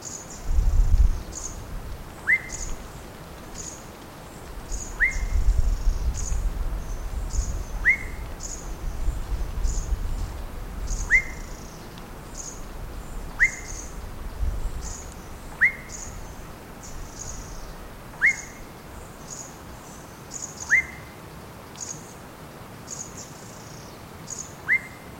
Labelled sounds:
Whiskered Wren (Pheugopedius mystacalis)
- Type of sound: call